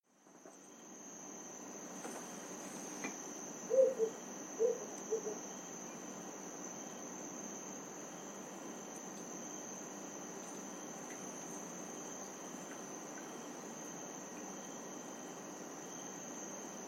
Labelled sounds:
African Wood Owl (Strix woodfordii)
- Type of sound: call
- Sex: female, male
- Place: Phinda Forest Lodge, KwaZulu-Natal, South Africa
- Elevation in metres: 70
- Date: 2016-11-24 22:00
- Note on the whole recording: No filtering; two tracks cross-faded at approx 45s mark. Habitat: Sand Forest. Male and female duet